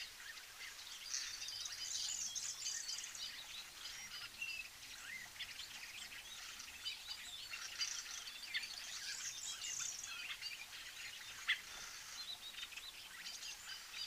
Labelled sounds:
Redwing (Turdus iliacus)